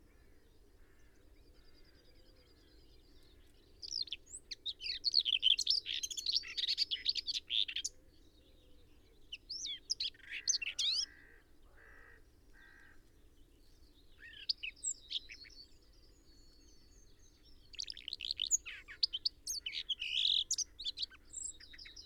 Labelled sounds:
Common Whitethroat (Curruca communis)